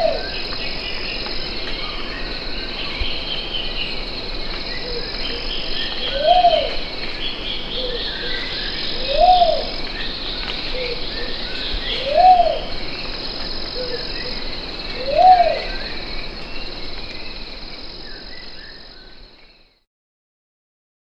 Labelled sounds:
Philippine Cuckoo-Dove (Macropygia tenuirostris)
- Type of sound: song